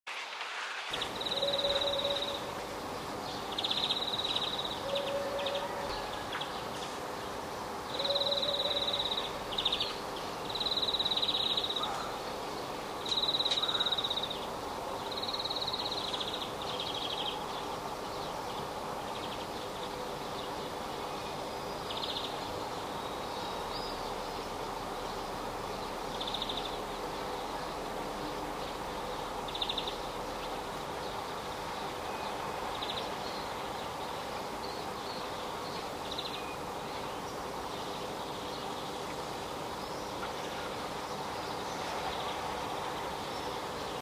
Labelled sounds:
European Greenfinch (Chloris chloris)
- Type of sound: call
- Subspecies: aurantiiventris
- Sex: female, male
- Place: centro de visitantes José Antonio Valverde, aznalcázar, sevilla, andalucía, Spain
- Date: 2015-05-18
- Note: Grabado desde la ventana de mi casa, los verderones crían en los árboles hornamentales de mi calle, mayormente brachichitos